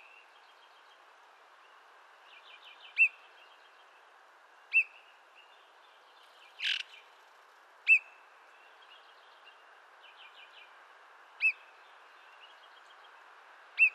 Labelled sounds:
Greater Pewee (Contopus pertinax)